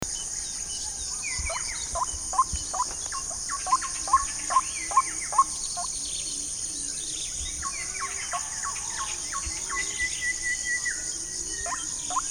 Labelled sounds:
White-breasted Waterhen (Amaurornis phoenicurus)
- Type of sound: song
- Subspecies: phoenicurus
- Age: adult
- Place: Kinabatangan District (near Kinabatangan), Bahagian Sandakan, Sabah, Malaysia
- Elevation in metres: 10
- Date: 2022-05-28 06:00